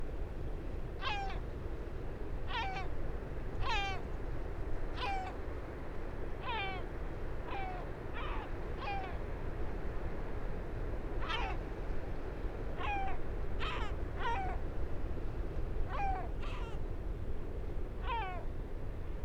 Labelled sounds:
Great Black-backed Gull (Larus marinus)
- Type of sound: flight call
- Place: Skokholm Island, Pembrokeshire, Wales, United Kingdom
- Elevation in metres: 30
- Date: 2016-05-19 06:28